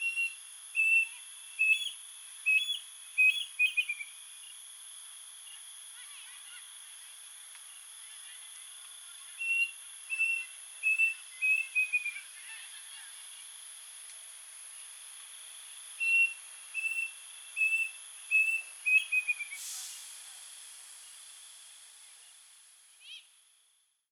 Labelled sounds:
Plaintive Cuckoo (Cacomantis merulinus)
- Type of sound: song
- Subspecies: threnodes
- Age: adult
- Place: Little Guilin Park, Singapore
- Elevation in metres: 20
- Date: 2022-04-26 21:00